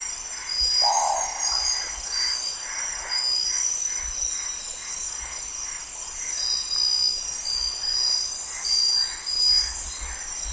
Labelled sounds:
Moluccan Scops Owl (Otus magicus)
- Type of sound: call
- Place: Buli Road, East Halmahera, North Maluku, Indonesia
- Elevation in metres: 550
- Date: 2014-09-19 20:00